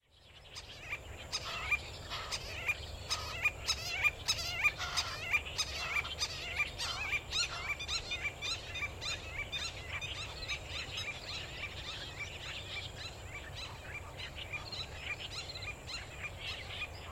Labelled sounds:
White-tailed Lapwing (Vanellus leucurus)
- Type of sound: alarm call, call
- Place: Al Wathba Wetland Reserve, United Arab Emirates
- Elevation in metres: 20
- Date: 2015-04-30 19:00